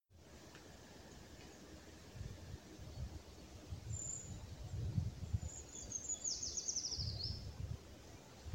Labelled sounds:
Eurasian Treecreeper (Certhia familiaris)
- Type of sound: song
- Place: Darda, Općina Darda, Osijek-Baranja County, Croatia
- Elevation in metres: 80
- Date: 2022-02-18 09:00